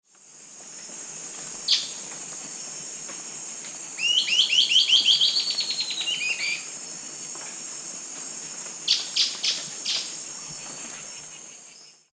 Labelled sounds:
Bicolored Antbird (Gymnopithys bicolor)
- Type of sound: alarm call, song
- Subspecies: aequatorialis
- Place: Esmeraldas: Awacachi Biological Corridor, Río Bogotá area, Ecuador
- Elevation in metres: 100